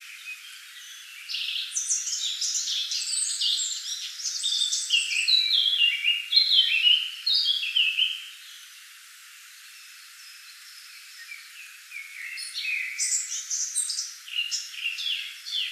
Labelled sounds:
Eurasian Blackcap (Sylvia atricapilla)
- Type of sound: song
- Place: Augsburg, Bavarian Swabia, Bavaria, Germany
- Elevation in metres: 500
- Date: 2013-05-05
- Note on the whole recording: in mixed forest...recorded in morning time -- sound was trapped